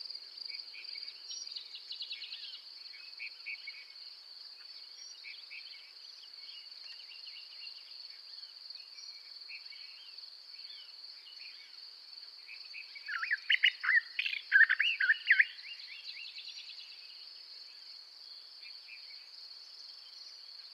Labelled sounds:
Curve-billed Thrasher (Toxostoma curvirostre)
- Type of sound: song